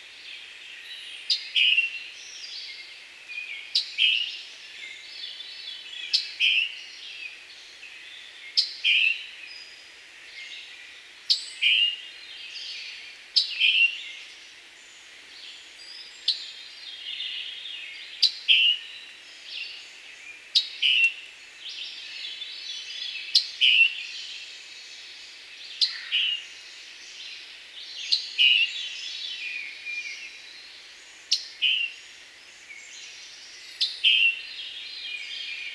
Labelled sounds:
Scarlet Tanager (Piranga olivacea)
- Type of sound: alarm call